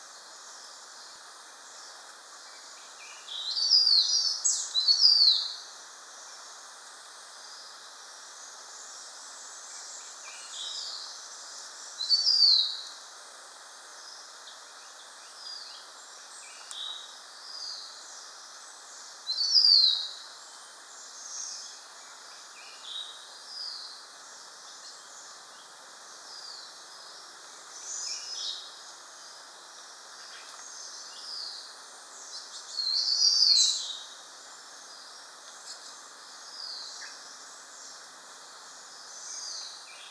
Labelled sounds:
Green Iora (Aegithina viridissima)
- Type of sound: song